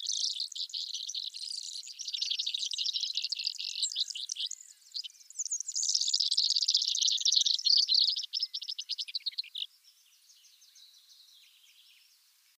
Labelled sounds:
Brewer's Sparrow (Spizella breweri)